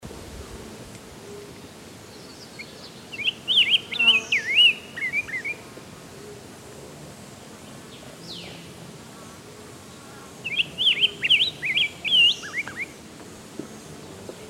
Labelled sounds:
Black-backed Grosbeak (Pheucticus aureoventris)
- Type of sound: song
- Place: Jujuy: 4 km WNW monolith in PN Calilegua, Argentina
- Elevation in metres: 1500
- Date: 2000-02-07 09:00
- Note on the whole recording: Tape ref. A 115-125